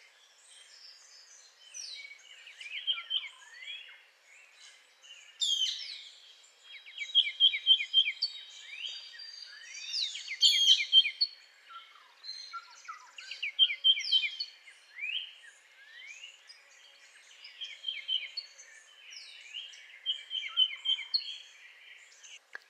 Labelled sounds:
Golden Vireo (Vireo hypochryseus)
- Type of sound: song